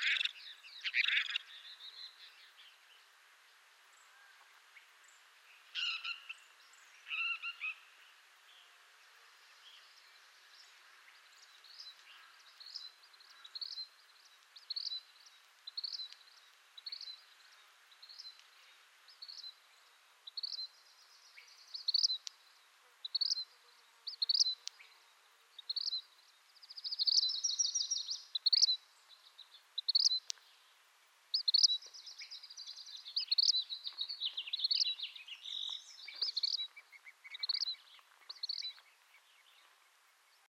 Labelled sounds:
Vermilion Flycatcher (Pyrocephalus obscurus)
- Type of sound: flight song with snaps